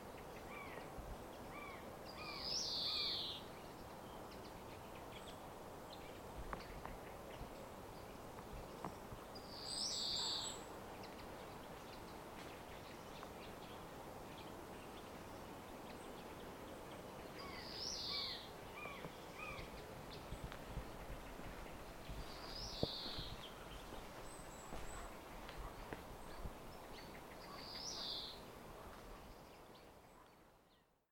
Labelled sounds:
European Greenfinch (Chloris chloris)
- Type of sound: call